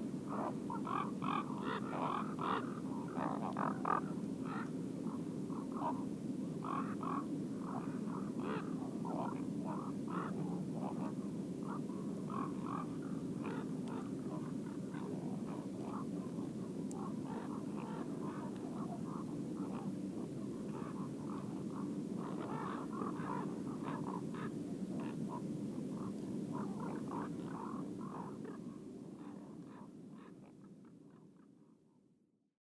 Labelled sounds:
Northern Raven (Corvus corax)